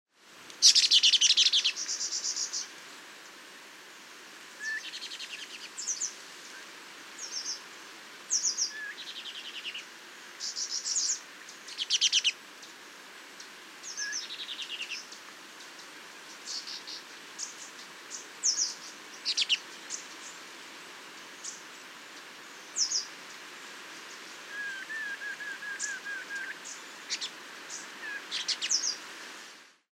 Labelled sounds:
Rufous-vented Yuhina (Yuhina occipitalis)
- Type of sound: call
- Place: Eagle Nest pass area, Arrunachal Pradesh, India
- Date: 2018-03-31 08:00